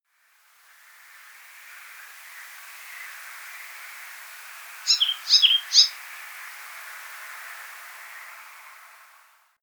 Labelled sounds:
Icterine Warbler (Hippolais icterina)
- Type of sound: flight call, nocturnal flight call
- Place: Arnhem, Arnhem, Gelderland, Netherlands
- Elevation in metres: 10
- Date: 2018-05-09 02:07